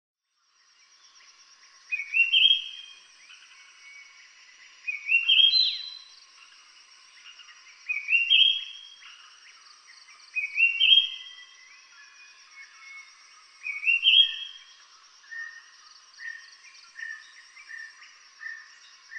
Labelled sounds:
White-chested Babbler (Pellorneum rostratum)
- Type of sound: song
- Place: Deremakot forest reserve, Sabah, Borneo, Malaysia
- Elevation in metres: 200
- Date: 2017-02-09 06:30